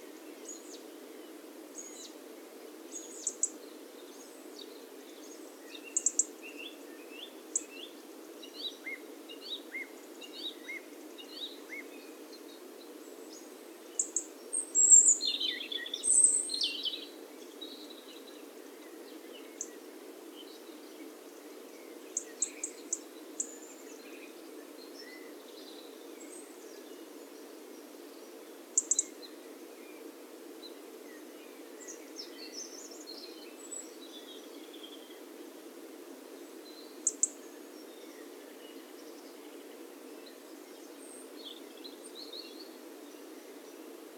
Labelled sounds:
European Robin (Erithacus rubecula)
- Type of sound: song